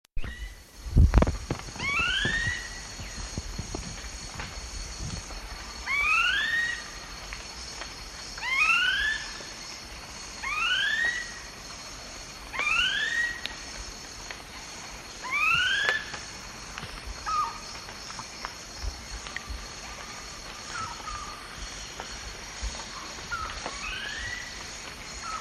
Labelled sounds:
Black-faced Cotinga (Conioptilon mcilhennyi)
- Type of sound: song
- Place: Cocha Cashu, Madre de Dios, Peru
- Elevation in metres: 250
- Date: 2004-03-28